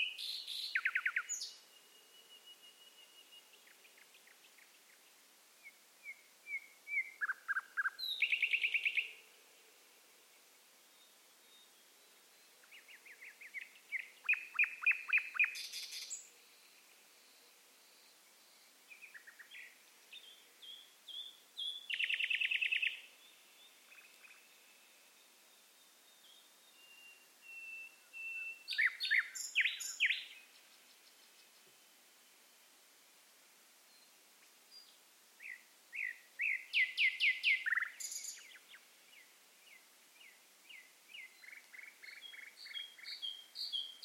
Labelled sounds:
Common Nightingale (Luscinia megarhynchos)
- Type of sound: song